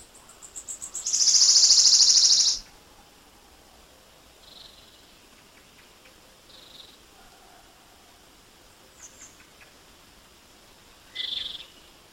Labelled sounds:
Wood Warbler (Phylloscopus sibilatrix)